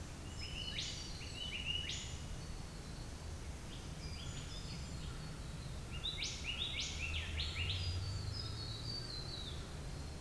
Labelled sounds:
Australian Golden Whistler (Pachycephala pectoralis)
- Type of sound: song
- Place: Woondum National Park, Australia
- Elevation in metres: 100
- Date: 2015-09-07 06:48
- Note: Habitat: Eucalyptus grandis and/or E. saligna tall open forest +/- vine forest understorey. Other canopy species include E. microcorys, E. acmenoides, Lophostemon confertus, E. siderophloia, E. propinqua, Corymbia intermedia. Occurs in wet gullies. Probably one of the song forms of a Rufous Whistler but want confirmation. Song begins at 0s and finishes at 2.2s then another variation begins at 6s to 8s. Starts at 1.6 kHz and rises to 7.1 kHz. First variation has 2 syllables per phrase. Each syllable has four elements. The second variation has 3 syllables per phrase and the first two syllables have three elements and the third syllable has 5 elements